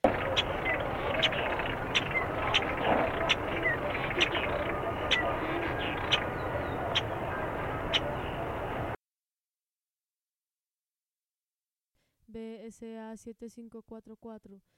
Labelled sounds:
Apolinar's Wren (Cistothorus apolinari)
- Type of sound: dueto
- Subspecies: apolinari
- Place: Humedal de Tibanica, Bosa, Bogotá D.C., Colombia
- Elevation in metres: 2546
- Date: 2000-06-01